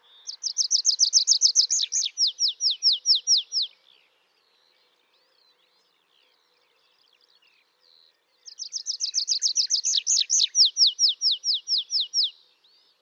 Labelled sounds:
Tree Pipit (Anthus trivialis)
- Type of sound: song